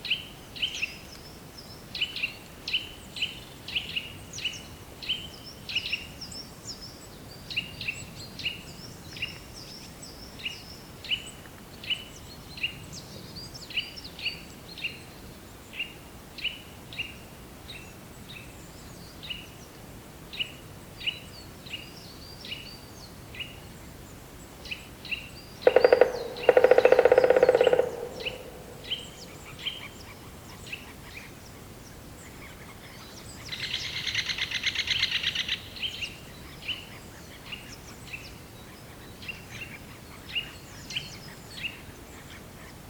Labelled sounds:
Black Woodpecker (Dryocopus martius)